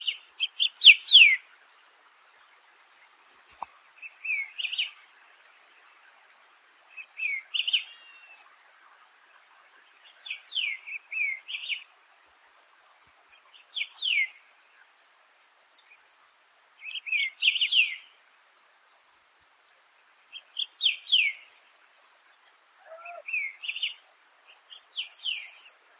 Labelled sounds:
Elliot's Laughingthrush (Trochalopteron elliotii)
- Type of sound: song
- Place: Qinghai; Nanqian Forest, China
- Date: 2005-06-11
- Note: Previously published on AVoCet as AV4210. Certainty: not specifically indicated; recordist normally sees birds recorded and indicates if any question. GPS: Threatened Birds of Asia. Habitat: juniper forest. noise reduction